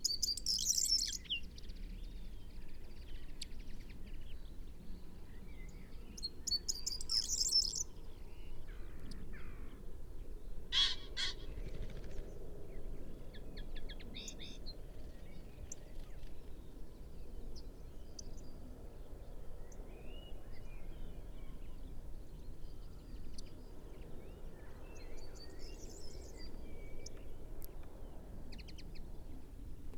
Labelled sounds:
Corn Bunting (Emberiza calandra)
- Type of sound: song